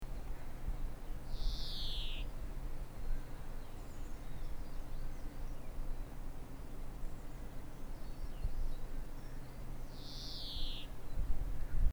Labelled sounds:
European Greenfinch (Chloris chloris)
- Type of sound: song
- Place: Great Britain (near Great Easton), Leicestershire, England, United Kingdom
- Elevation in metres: 70
- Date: 2021-06-30 09:30